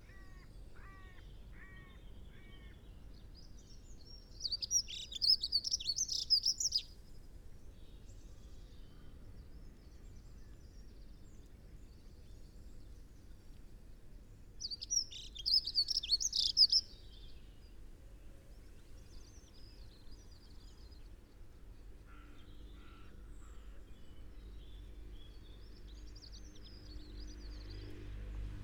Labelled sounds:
Dunnock (Prunella modularis)
- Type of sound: song